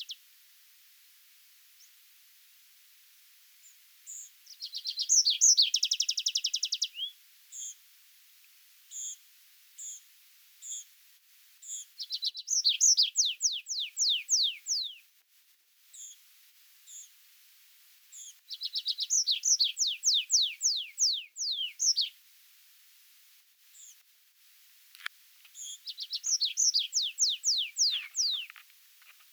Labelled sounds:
Tree Pipit (Anthus trivialis)